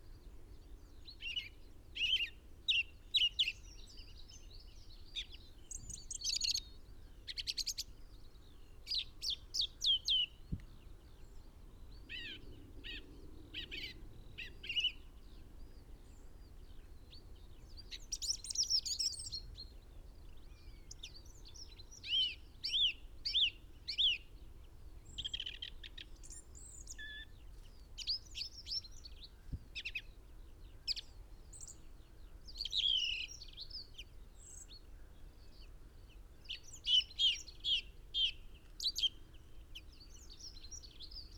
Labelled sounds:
Song Thrush (Turdus philomelos)
- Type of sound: song
- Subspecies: clarkei
- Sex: male
- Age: adult
- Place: Ryedale District (near Helperthorpe), North Yorkshire, England, United Kingdom
- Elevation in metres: 90
- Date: 2021-02-22 07:18